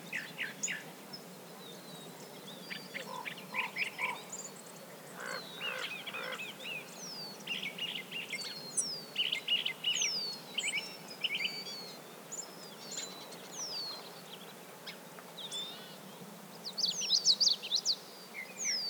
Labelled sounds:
Common Yellowthroat (Geothlypis trichas)
- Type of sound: song